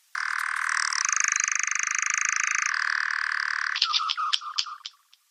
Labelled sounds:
European Nightjar (Caprimulgus europaeus)
- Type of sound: song
- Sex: male
- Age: adult
- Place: Plourivo, Côtes-d'Armor, Bretagne, France
- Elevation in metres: 90
- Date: 2020-07-10 00:30
- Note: On the heathland, flapping wings